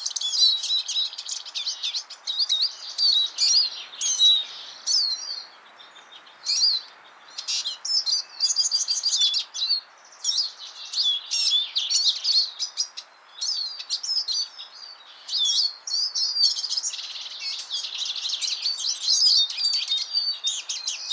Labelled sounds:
Eurasian Siskin (Spinus spinus)